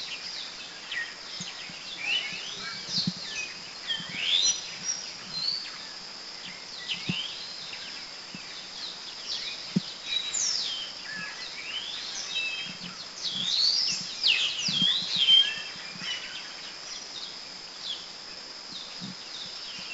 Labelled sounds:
Apo Myna (Goodfellowia miranda)